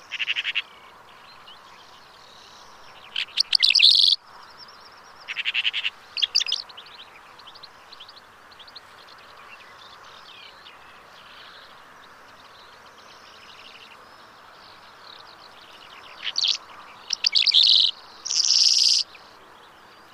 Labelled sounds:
Calandra Lark (Melanocorypha calandra)
- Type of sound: song